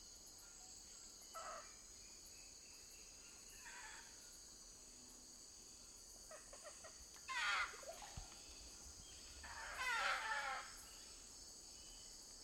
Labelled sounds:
Red-throated Caracara (Ibycter americanus)
- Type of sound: call
- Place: San Jose de Payamino (near San José de Payamino), Cantón de Loreto, Orellana, Ecuador
- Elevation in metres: 320
- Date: 2023-08-29 17:30
- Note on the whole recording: 3 ind., perched most of time